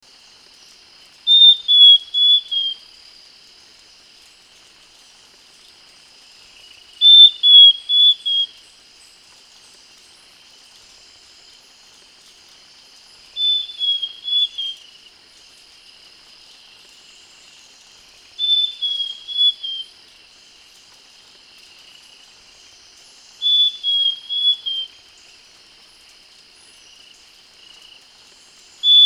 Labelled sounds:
Cordillera Azul Antbird (Myrmoderus eowilsoni)
- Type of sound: call, song
- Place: Plataforma, San Martin, Peru
- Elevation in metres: 1600
- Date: 2016-10-10 08:30